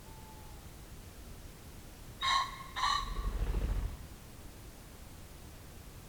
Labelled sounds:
Common Pheasant (Phasianus colchicus)
- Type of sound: call
- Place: Ryedale District (near Helperthorpe), North Yorkshire, England, United Kingdom
- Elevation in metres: 70
- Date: 2017-03-26 05:06
- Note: Pheasant call ... not filtered ... open lavalier mics clipped to hedgerow ... edit from long unattended recording ... background noise